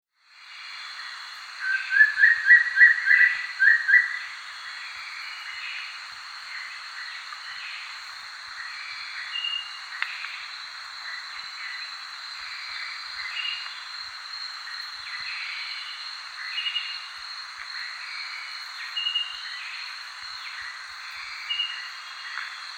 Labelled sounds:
Wing-barred Piprites (Piprites chloris)